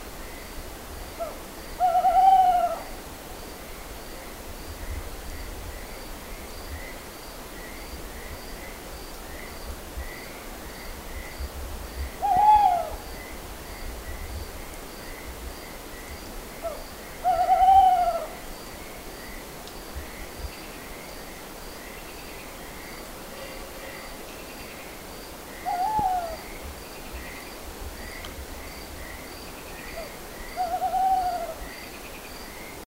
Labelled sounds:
Tawny Owl (Strix aluco)
- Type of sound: song